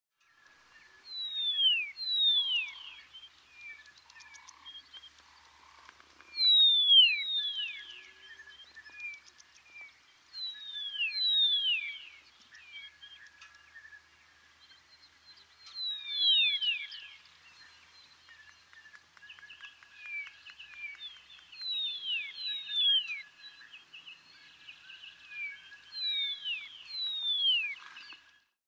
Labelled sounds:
Eastern Long-billed Lark (Certhilauda semitorquata)
- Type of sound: song
- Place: Memel area, Free State, South Africa
- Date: 2014-10-25 06:00